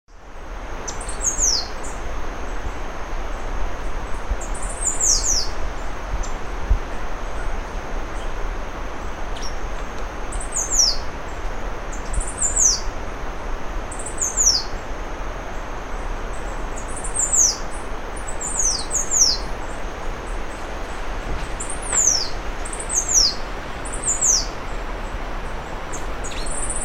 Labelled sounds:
Yellow-throated Tanager (Iridosornis analis)
- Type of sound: Song?
- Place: San Pedro, Manu Road, Cusco, Peru
- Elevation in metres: 1400
- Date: 2009-07-11 14:00